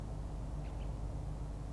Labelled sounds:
Ring Ouzel (Turdus torquatus)
- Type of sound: nocturnal flight call
- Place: Précy-sous-Thil, Côte-d'Or, Bourgogne-Franche-Comté, France
- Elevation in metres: 320
- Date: 2021-10-14 00:37
- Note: Merci Hubert Pottiau, François Bouzendorf, Hervé Gauche & Olivier Bardet pour la vérification/identification/validation!